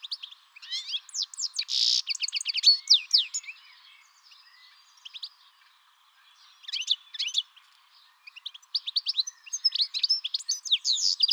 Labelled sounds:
European Goldfinch (Carduelis carduelis)